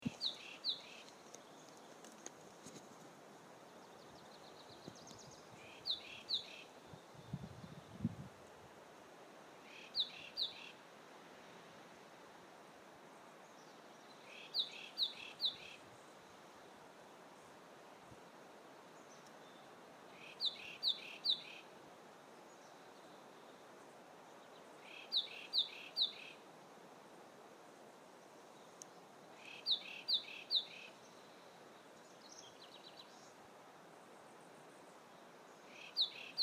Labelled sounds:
Olive Warbler (Peucedramus taeniatus)
- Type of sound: call
- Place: Hualapai Mountains, Mohave County, Arizona, United States
- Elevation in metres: 2200
- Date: 2015-05-14 13:00